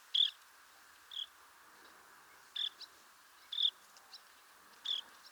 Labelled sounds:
Baird's Sandpiper (Calidris bairdii)
- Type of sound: call
- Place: Laguna de Texcoco, Texcoco Municipality, Estado de México, Mexico
- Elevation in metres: 2200
- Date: 2022-08-15 13:01